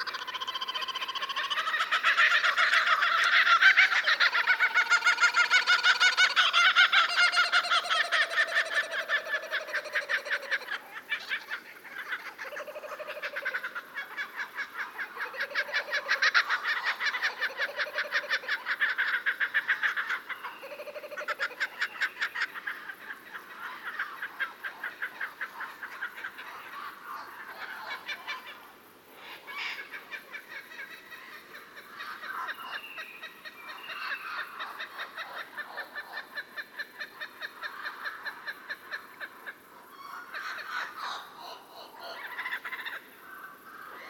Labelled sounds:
Laughing Kookaburra (Dacelo novaeguineae)
- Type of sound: call